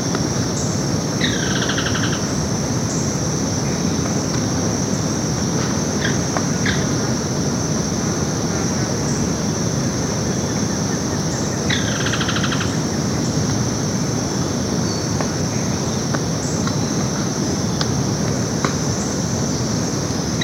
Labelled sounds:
Collared Trogon (Trogon collaris)
- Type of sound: call